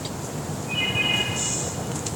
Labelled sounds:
Wood Thrush (Hylocichla mustelina)
- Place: Milton, Regional Municipality of Halton, Ontario, Canada
- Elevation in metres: 320
- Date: 2021-05-22 18:30